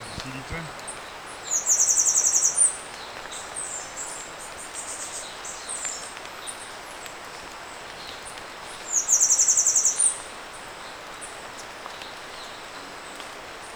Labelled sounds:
Temminck's Seedeater (Sporophila falcirostris)
- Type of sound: song
- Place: Fazenda Angelim, Ubatuba SP, Brazil
- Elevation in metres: 60
- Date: 2022-10-12 08:30